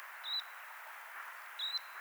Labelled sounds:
Least Sandpiper (Calidris minutilla)
- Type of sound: call
- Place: Smith Bybee Wetlands, North Portland, Multnomah County, Oregon, United States
- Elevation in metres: 0
- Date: 2021-08-23 09:07